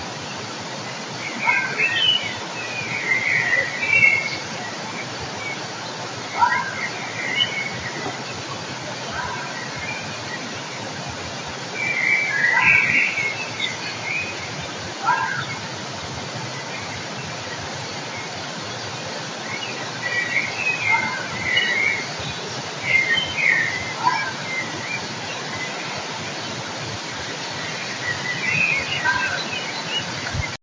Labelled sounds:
Common Blackbird (Turdus merula)
- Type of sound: song
- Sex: male
- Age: adult
- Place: Gemeinde Gmünd in Kärnten (near Gmünd in Kärnten), Bezirk Spittal an der Drau, Kärnten, Austria
- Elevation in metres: 750
- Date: 2021-06-14 21:25